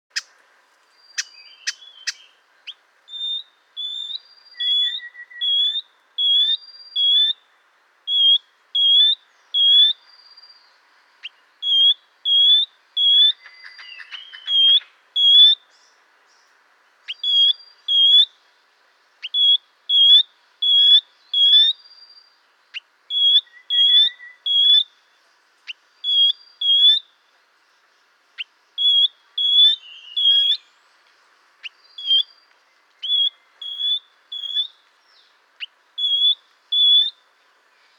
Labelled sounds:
Taiwan Bush Warbler (Locustella alishanensis)
- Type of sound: song
- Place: Xiding Eryanping Trail, Fanlu Township, Chiayi County, Taiwan
- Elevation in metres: 1300
- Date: 2018-03-21 09:56
- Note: Around 3m away. Sing this incomplete song after play it's call recorded several mins ago. Tascam DR100 MKIII + Telinga Stereo MKII + 22" Parabola